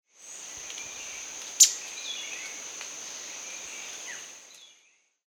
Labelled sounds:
Tawny-breasted Myiobius (Myiobius villosus)
- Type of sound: call
- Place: Mindo, Pichincha, Ecuador
- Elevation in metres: 1485
- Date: 2008-10-11 10:50
- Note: Single chip note. (contact call?)